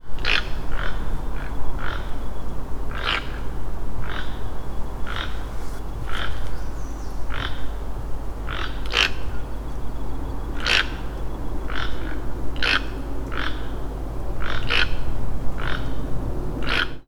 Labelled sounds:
Toco Toucan (Ramphastos toco)
- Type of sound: call, song
- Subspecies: albogularis
- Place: Iguazú, Misiónes, Argentina
- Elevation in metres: 260
- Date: 2015-07-27 07:00